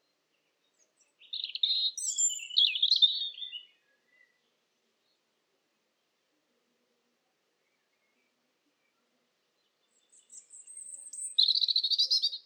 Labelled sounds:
European Robin (Erithacus rubecula)
- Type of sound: song